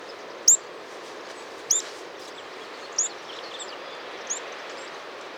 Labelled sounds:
European Rock Pipit (Anthus petrosus)
- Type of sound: flight call
- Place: Île-de-Sein, Finistère, Bretagne, France
- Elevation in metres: 0
- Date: 2019-10-08 09:00